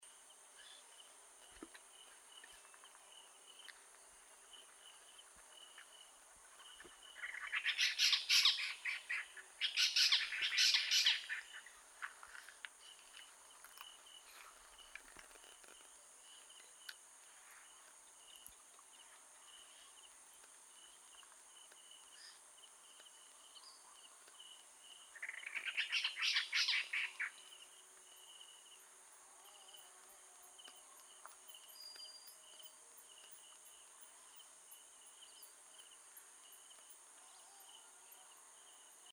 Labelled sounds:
Spotted Owlet (Athene brama)
- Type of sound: call
- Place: Karmaliwada, South Goa, Goa, India
- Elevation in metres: 10
- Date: 2017-07-29 19:23